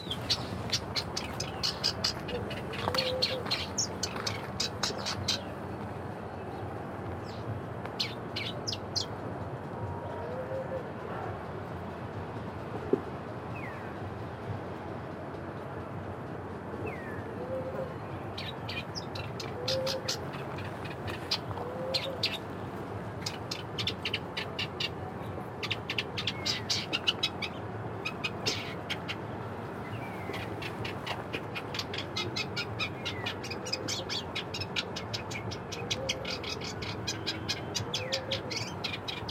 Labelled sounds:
African Reed Warbler (Acrocephalus baeticatus)
- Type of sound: song
- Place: Somerset East, Western District, Eastern Cape, South Africa
- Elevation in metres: 750
- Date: 2018-10-06 11:30
- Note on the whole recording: Bird seen singing while moving through thick shrubs and trees between two yards in a suburb in the mid morning in spring